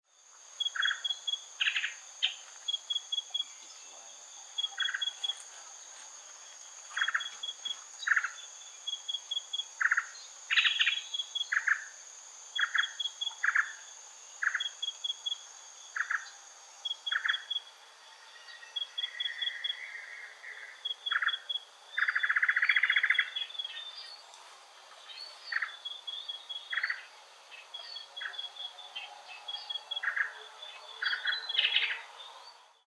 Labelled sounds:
White-throated Greenbul (Phyllastrephus albigularis)
- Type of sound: call
- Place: northern section along road, Kibale Forest, W Uganda, Uganda
- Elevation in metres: 1400
- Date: 2015-03-06 09:15
- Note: One or two individuals calling from dense understorey (see XC286521). Habitat: primary evergreen forest